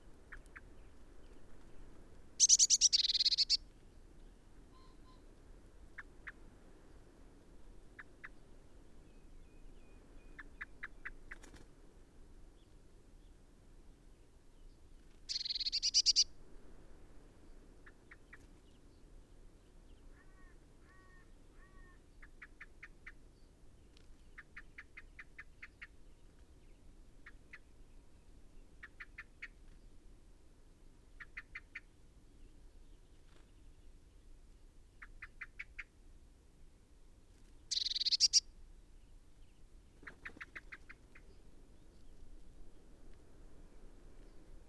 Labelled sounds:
Eurasian Blue Tit (Cyanistes caeruleus)
- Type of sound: call
- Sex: male
- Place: Ryedale District (near Helperthorpe), North Yorkshire, England, United Kingdom
- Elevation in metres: 80
- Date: 2014-04-14 06:49